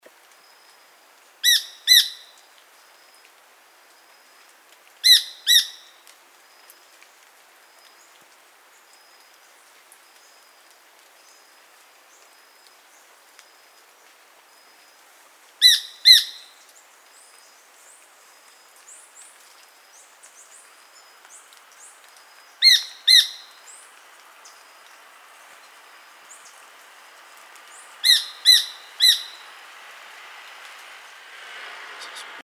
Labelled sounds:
Black-billed Treehunter (Thripadectes melanorhynchus)
- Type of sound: song
- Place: Aguas Verdes, San Martin, Peru
- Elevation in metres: 1100
- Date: 2015-07-27 07:00
- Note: Response to playback (but well after) from a bird about 4m up in second growth along road